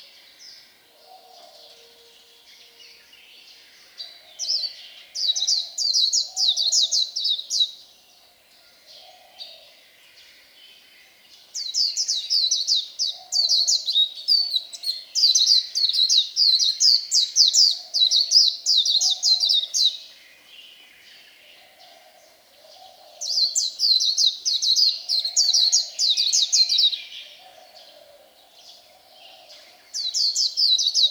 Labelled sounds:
Swinhoe's White-eye (Zosterops simplex)